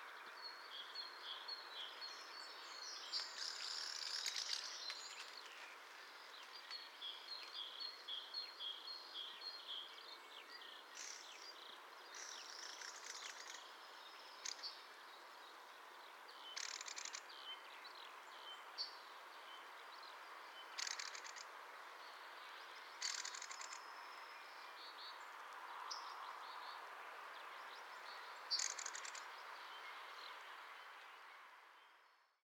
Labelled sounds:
Mistle Thrush (Turdus viscivorus)